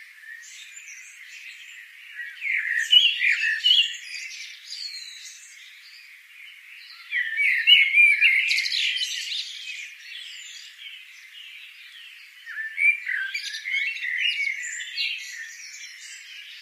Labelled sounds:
Common Blackbird (Turdus merula)
- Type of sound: song